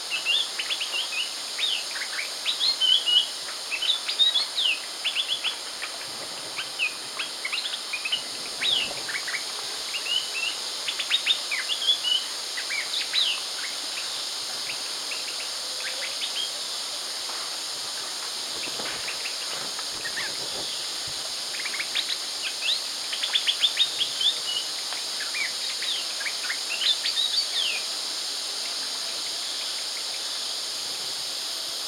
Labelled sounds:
Grey-bellied Bulbul (Ixodia cyaniventris)
- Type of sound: song